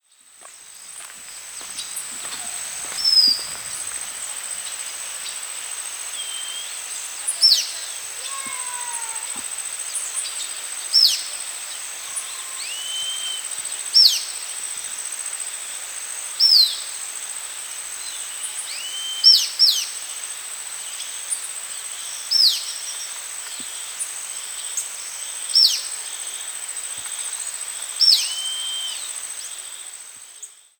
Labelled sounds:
Violaceous Euphonia (Euphonia violacea)
- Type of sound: call
- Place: Roura, Beauséjour, French Guiana
- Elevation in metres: 110
- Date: 2020-05-11 18:30